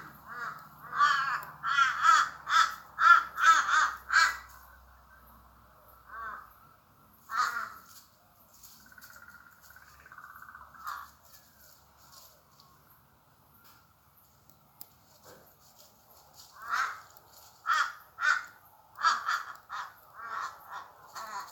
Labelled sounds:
Torresian Crow (Corvus orru)